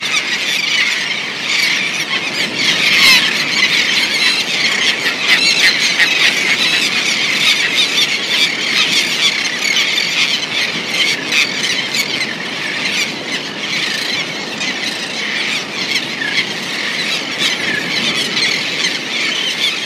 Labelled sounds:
Royal Tern (Thalasseus maximus)
- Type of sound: alarm call, call
- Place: Chandeleur Islands, Breton Sound NWR, St. Bernard Parish, United States
- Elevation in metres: 0
- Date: 2015-07-10 09:00